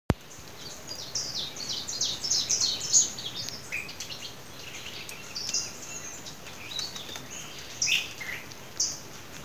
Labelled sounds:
Ovenbird (Seiurus aurocapilla)
- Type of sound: song
- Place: El Bight, Guanaja, Bay Islands, Honduras
- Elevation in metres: 30
- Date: 2017-03-09 08:00
- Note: The Magnolias have started singing about the week ago